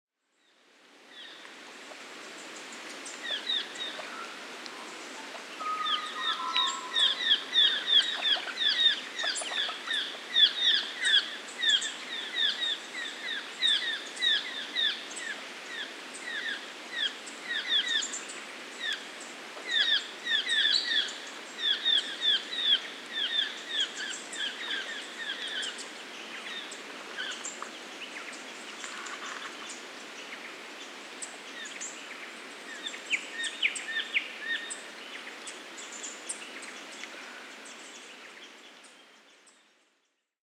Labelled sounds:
White-naped Honeyeater (Melithreptus lunatus)
- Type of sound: call
- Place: Enfield State Forest, New South Wales, Australia
- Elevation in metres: 1100
- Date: 2020-06-26 08:00